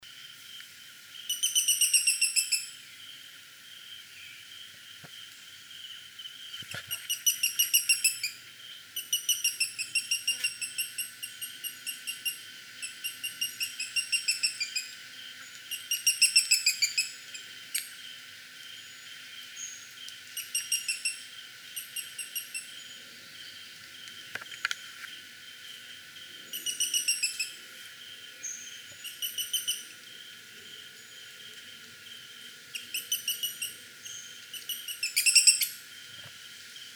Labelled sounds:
White-bellied Tody-Tyrant (Hemitriccus griseipectus)
- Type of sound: song
- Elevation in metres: 130
- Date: 2020-10-17 09:30